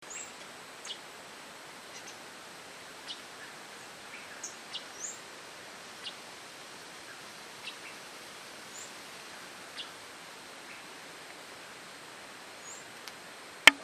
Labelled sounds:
Red Tanager (Piranga flava)
- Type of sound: call
- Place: Porto Estrela, Mato Grosso, Brazil
- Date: 2017-07-20 06:30